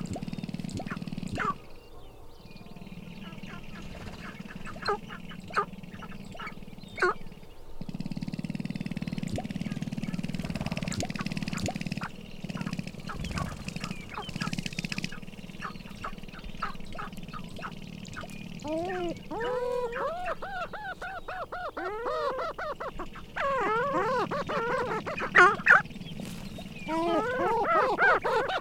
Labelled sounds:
Sharp-tailed Grouse (Tympanuchus phasianellus)